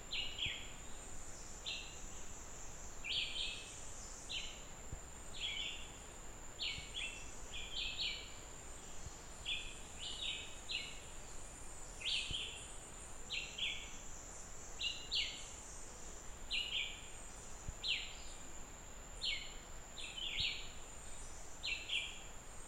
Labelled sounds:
Black-whiskered Vireo (Vireo altiloquus)
- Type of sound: song